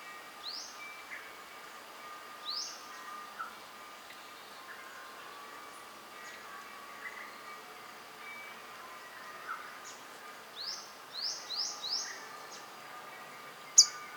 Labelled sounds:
Brown-throated Sunbird (Anthreptes malacensis)
- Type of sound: song